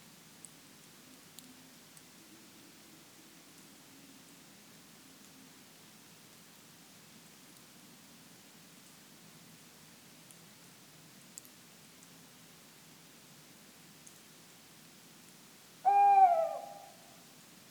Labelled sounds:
Tawny Owl (Strix aluco)
- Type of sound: song